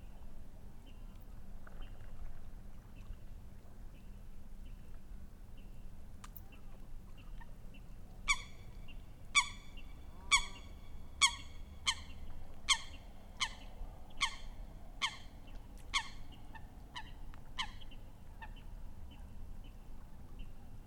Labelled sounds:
Water Rail (Rallus aquaticus)